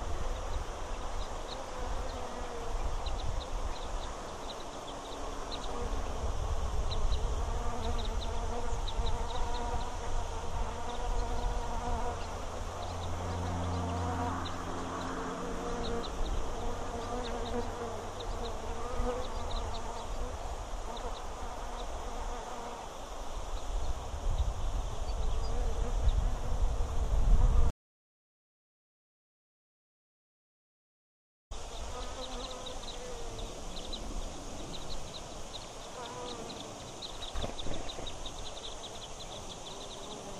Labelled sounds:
Red Crossbill (Loxia curvirostra)